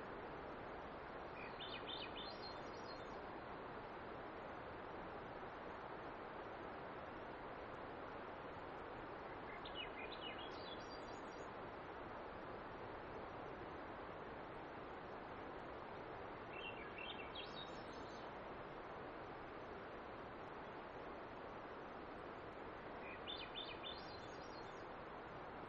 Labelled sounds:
Swainson's Thrush (Catharus ustulatus)
- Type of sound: song